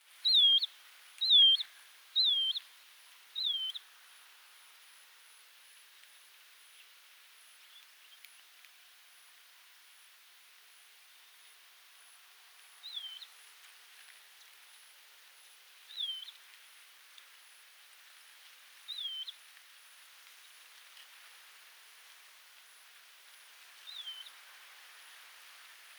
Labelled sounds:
Yellow-throated Longclaw (Macronyx croceus)
- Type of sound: song
- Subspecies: croceus
- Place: Amédékové, Lacs, Togo
- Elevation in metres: 0
- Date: 2018-07-01 16:30